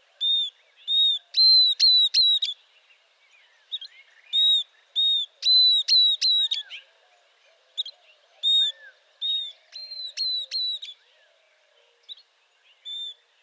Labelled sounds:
Northern Beardless Tyrannulet (Camptostoma imberbe)
- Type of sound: dawn song